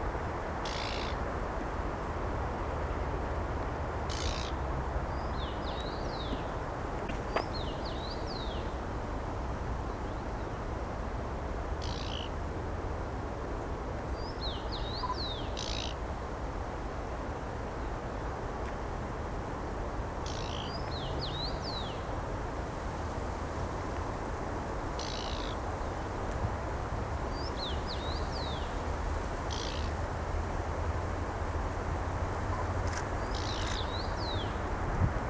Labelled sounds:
Blyth's Reed Warbler (Acrocephalus dumetorum)
- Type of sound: alarm call